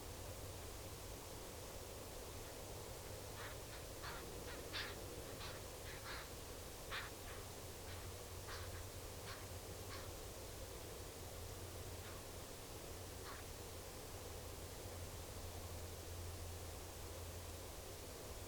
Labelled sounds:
Jack Snipe (Lymnocryptes minimus)
- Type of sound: flight call, nocturnal flight call
- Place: Tjele, Viborg Municipality, Central Denmark Region, Denmark
- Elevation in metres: 10
- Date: 2022-04-23 23:00